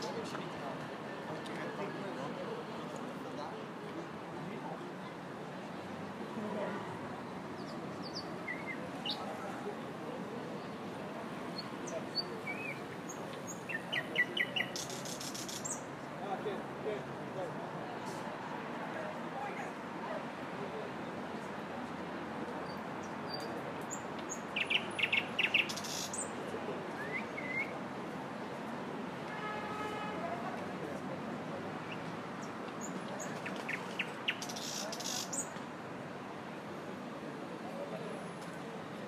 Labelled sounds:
Thrush Nightingale (Luscinia luscinia)
- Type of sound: song
- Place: Rabin Square/Malkhe Israel (near Tel Aviv-Yafo), Tel Aviv District, Israel
- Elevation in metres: 20
- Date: 2018-04-27 23:30
- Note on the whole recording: 3-4 individuals were at a small space around the pond in the southern part of Rabin Square. Singing and calling, up in the trees and hopping on the ground. Many people around